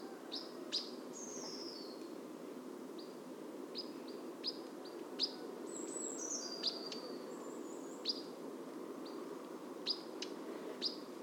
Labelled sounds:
European Pied Flycatcher (Ficedula hypoleuca)
- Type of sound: call
- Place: Arrondissement de Poitiers (near La Chapelle-Moulière), Vienne, Nouvelle-Aquitaine, France
- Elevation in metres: 120
- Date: 2015-08-21 08:00
- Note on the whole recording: "wit" contact call , at 0:06, 0:10, 0:18,0:48, 0:56 = "tak" call ; 2 migrant birds coming to a halt